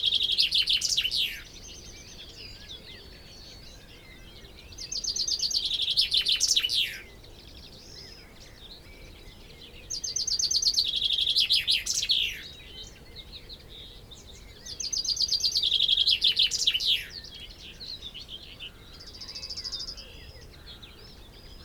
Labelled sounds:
Common Chaffinch (Fringilla coelebs)
- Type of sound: song